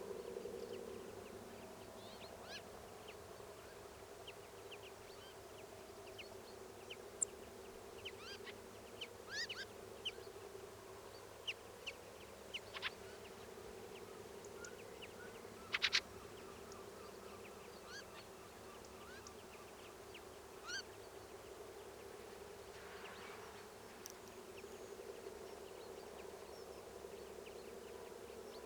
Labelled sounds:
Fieldfare (Turdus pilaris)
- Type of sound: flight call
- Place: Armorique Natural Regional Park (near Ouessant), Finistère, Bretagne, France
- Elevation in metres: 30
- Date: 2018-10-30 09:00